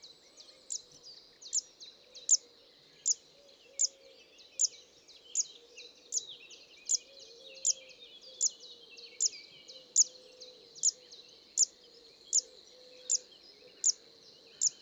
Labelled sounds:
Zitting Cisticola (Cisticola juncidis)
- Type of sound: song
- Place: Gif-sur-Yvette, Essonne, Île-de-France, France
- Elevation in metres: 70
- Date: 2020-06-20 05:00
- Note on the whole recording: Song then song in flight